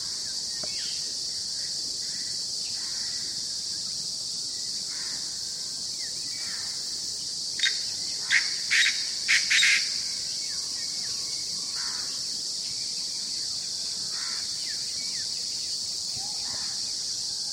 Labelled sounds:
Painted Francolin (Francolinus pictus)
- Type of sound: song